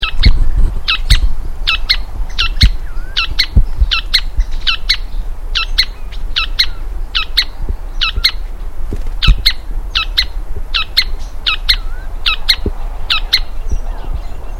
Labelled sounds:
Hoary-throated Spinetail (Synallaxis kollari)
- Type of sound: alarm call, call
- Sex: female, male
- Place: Amajarí, Roraima, Brazil
- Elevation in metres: 70
- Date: 2014-12-18 15:30